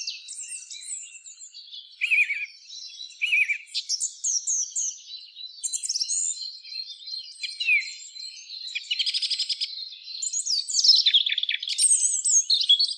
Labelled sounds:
Song Thrush (Turdus philomelos)
- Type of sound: song